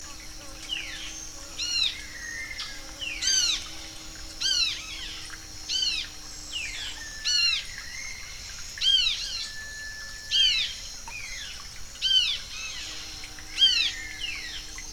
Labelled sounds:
Amazonian Streaked Antwren (Myrmotherula multostriata)
- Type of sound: call
- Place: Carajás, Salobo area, Pará, Brazil
- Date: 2005-01-14 09:00
- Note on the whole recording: ID certainty 100%. (Archiv. tape 354 side A track 7 seq. A)